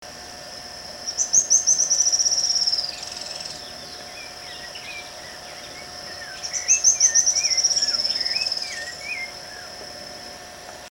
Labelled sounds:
Stripe-crowned Spinetail (Cranioleuca pyrrhophia)
- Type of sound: song
- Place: Estância Santa Maria - Jaguarão, Rio Grande do Sul, Brazil
- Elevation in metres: 25
- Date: 2006-01-03 09:02